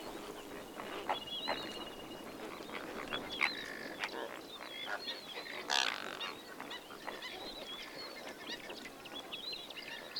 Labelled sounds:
Greater Flamingo (Phoenicopterus roseus)
- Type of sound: call